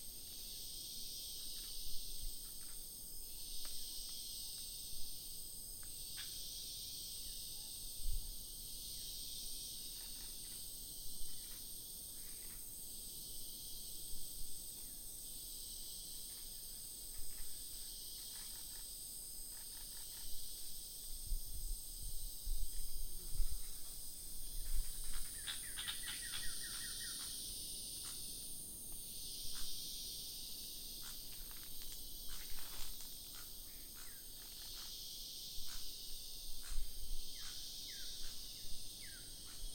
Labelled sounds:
White-headed Wren (Campylorhynchus albobrunneus)
- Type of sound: call